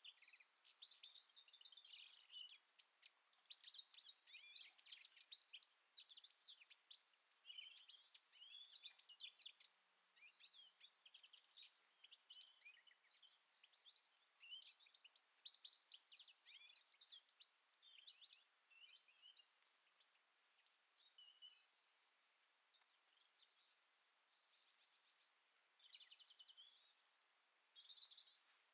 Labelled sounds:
European Goldfinch (Carduelis carduelis)